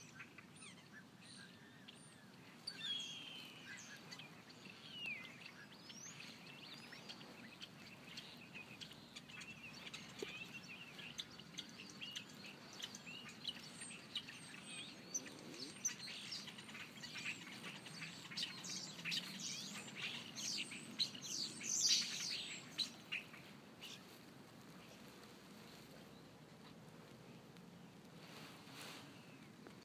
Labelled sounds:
Common Starling (Sturnus vulgaris)